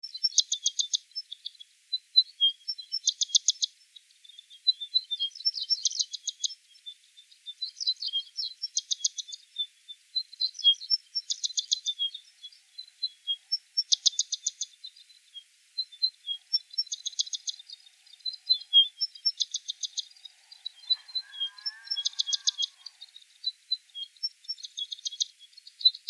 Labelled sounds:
Cloud Cisticola (Cisticola textrix)
- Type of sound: song
- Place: Heidelberg, Sedibeng, Gauteng, South Africa
- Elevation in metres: 1600
- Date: 2018-12-23 10:52